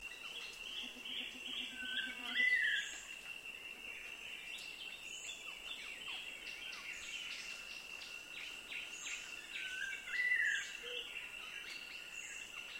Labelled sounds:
Western Bearded Greenbul (Criniger barbatus)
- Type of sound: song
- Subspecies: barbatus
- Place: Parc National de la Forêt de Taï, Ivory Coast
- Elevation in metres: 130
- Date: 2017-01-15 17:00